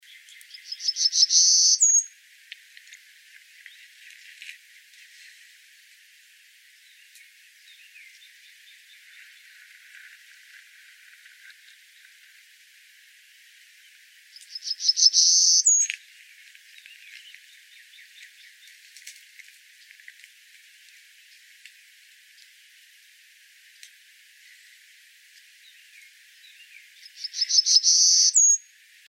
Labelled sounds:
Golden-cheeked Warbler (Setophaga chrysoparia)
- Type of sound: song
- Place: St. Edward's park, United States
- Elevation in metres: 280
- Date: 2010-04-14 09:00
- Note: Typical A-type song for Travis Co. with a typical number of introductory notes